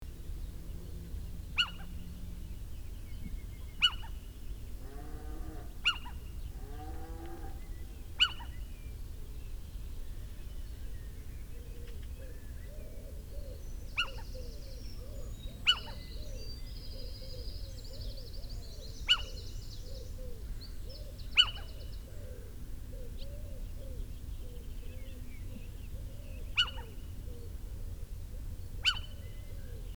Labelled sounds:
Little Owl (Athene noctua)
- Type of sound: call
- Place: Sainte-Opportune-la-Mare, Eure, Normandie, France
- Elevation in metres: 120
- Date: 2015-06-25 21:00